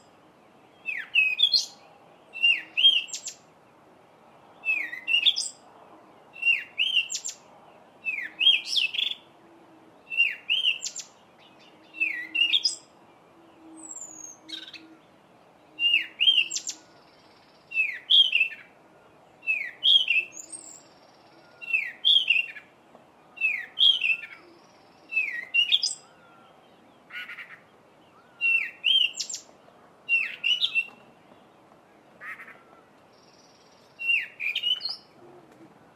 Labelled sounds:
Cape Robin-Chat (Cossypha caffra)
- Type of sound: song